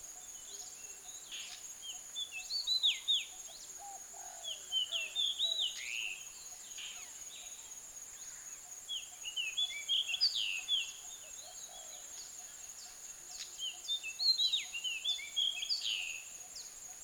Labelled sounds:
Pied Bush Chat (Saxicola caprata)
- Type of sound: song